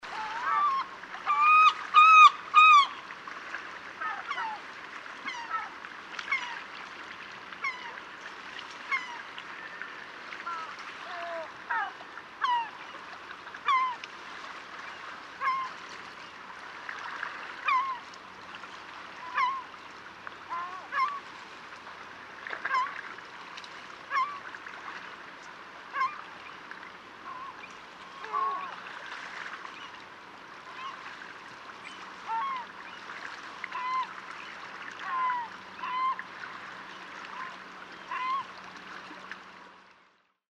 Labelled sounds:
Glaucous-winged Gull (Larus glaucescens)
- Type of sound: call
- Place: Seward, Kenai Peninsula Borough, Alaska, United States
- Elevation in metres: 20
- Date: 2016-06-03 17:00